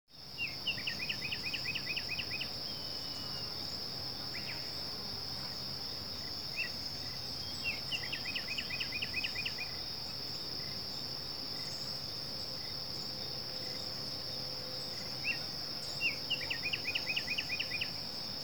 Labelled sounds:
Black-striped Sparrow (Arremonops conirostris)
- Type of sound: song
- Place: Baruta (near Caracas), Baruta, Miranda, Venezuela
- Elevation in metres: 1200
- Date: 2019-08-22 08:30
- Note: Forest border next to a small dam